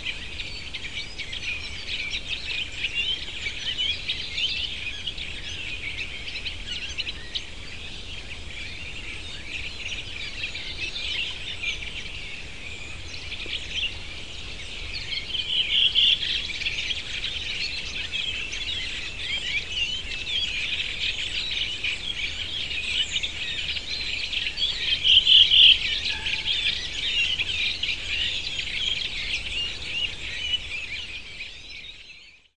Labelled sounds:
Redwing (Turdus iliacus)
- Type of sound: song